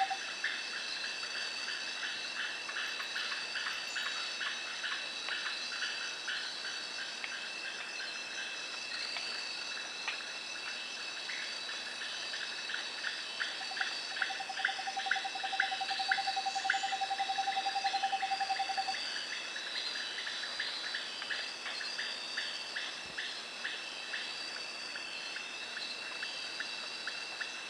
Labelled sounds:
Black-capped Screech Owl (Megascops atricapilla)
- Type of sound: song